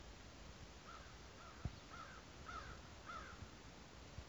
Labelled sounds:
American Crow (Corvus brachyrhynchos)
- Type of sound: call
- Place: Newfield, Tompkins County, New York, United States
- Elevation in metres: 440
- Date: 2015-12-05 07:34